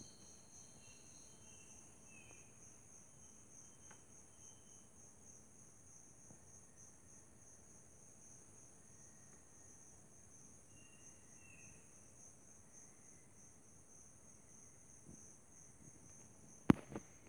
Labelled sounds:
Little Tinamou (Crypturellus soui)
- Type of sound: song